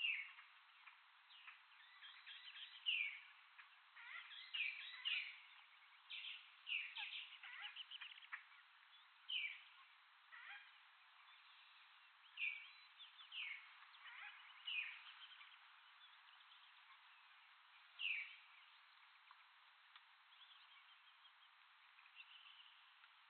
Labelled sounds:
Cuban Blackbird (Ptiloxena atroviolacea)
- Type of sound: call